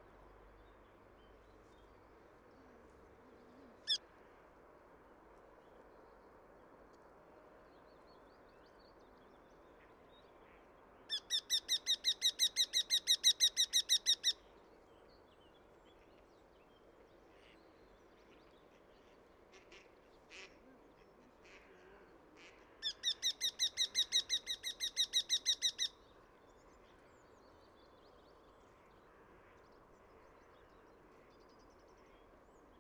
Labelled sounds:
Eurasian Wryneck (Jynx torquilla)
- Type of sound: song